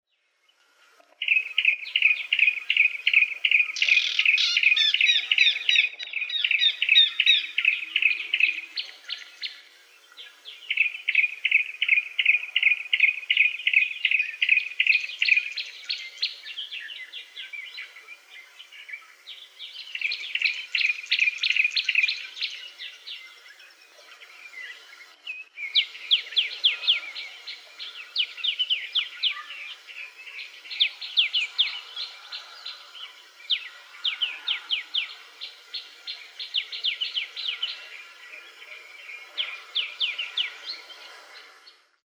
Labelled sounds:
Yellow-breasted Apalis (Apalis flavida)
- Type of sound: song
- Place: Babati, Arusha, Tanzania
- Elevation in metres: 1250
- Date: 2011-11-19 10:21
- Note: Male singing accompanied by female. Female was not seen and hiding in dense undergrowth. Habitat: garden with thick bushes